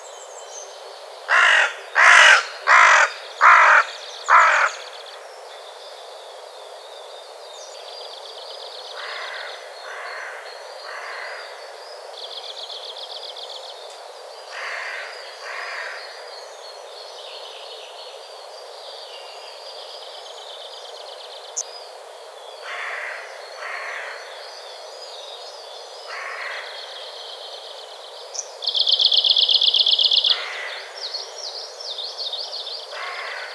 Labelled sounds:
Carrion Crow (Corvus corone)
- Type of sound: call
- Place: Baikal Ringing Station, Tankhoy, Irkutsk, Russian Federation
- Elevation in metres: 440
- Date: 2018-06-04 04:20